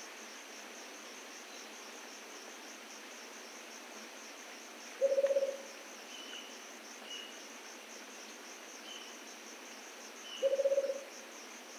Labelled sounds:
Rufous-capped Motmot (Baryphthengus ruficapillus)
- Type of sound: song